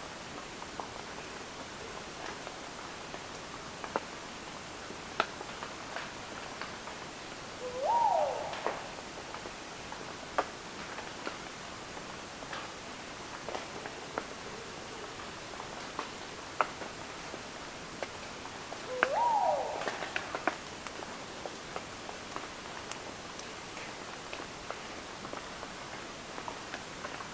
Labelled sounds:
African Wood Owl (Strix woodfordii)
- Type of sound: call